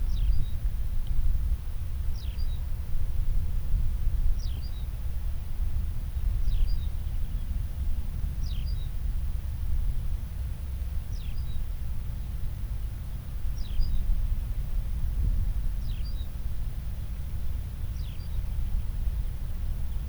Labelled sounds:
Tawny Pipit (Anthus campestris)
- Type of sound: song
- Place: Vezzano, Trentino, Trentino-Alto Adige, Italy
- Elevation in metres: 1600
- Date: 2020-06-06 07:50